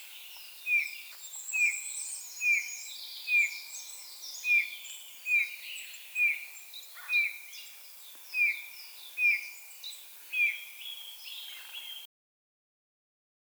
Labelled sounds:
Eurasian Bullfinch (Pyrrhula pyrrhula)